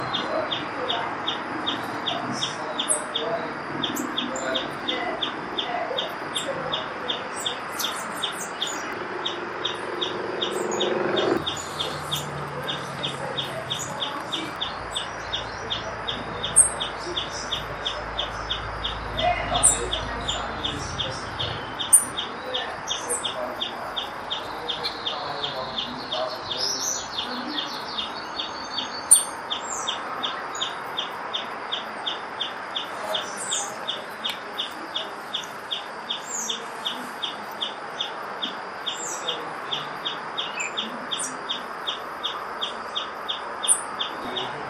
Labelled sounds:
Sombre Hummingbird (Eupetomena cirrochloris)
- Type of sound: song
- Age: adult
- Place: Pomerode, Quintal das belezuras, Santa Catarina, Brazil
- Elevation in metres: 70
- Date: 2022-05-13 16:37